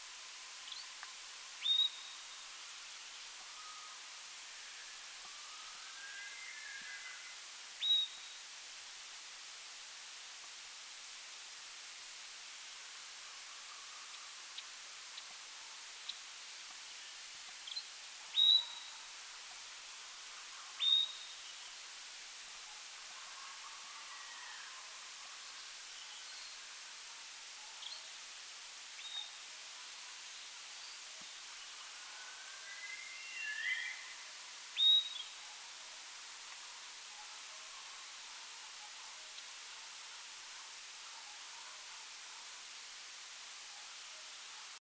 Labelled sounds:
Wallcreeper (Tichodroma muraria)
- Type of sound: call